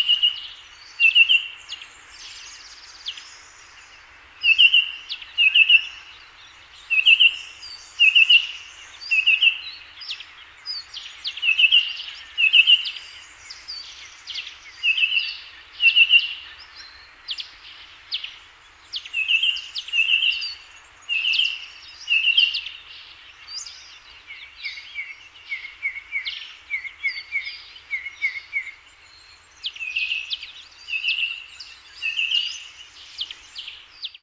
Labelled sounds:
Noisy Miner (Manorina melanocephala)